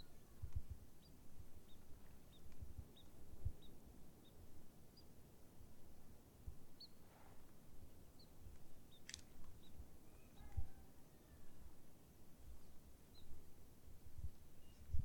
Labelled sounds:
Spotted Sandpiper (Actitis macularius)